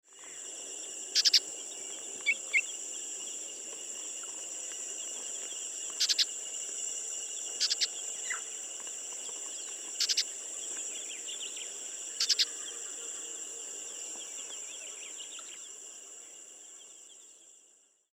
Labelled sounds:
Whistling Cisticola (Cisticola lateralis)
- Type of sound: call
- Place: Nsuta Forest, Ghana
- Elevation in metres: 60
- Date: 2017-11-06 16:42